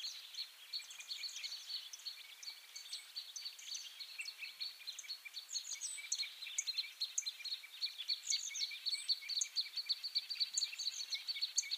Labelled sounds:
Red Crossbill (Loxia curvirostra)